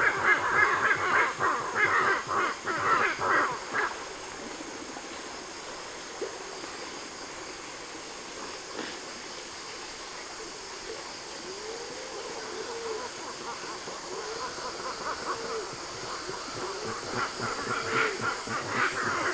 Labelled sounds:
Invisible Rail (Habroptila wallacii)
- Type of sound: song